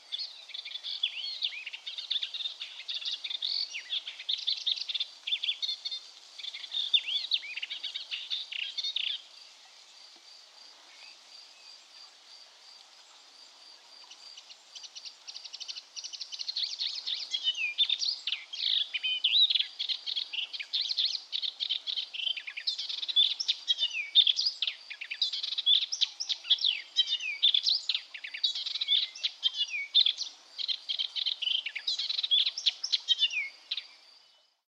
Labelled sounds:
Melodious Warbler (Hippolais polyglotta)
- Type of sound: song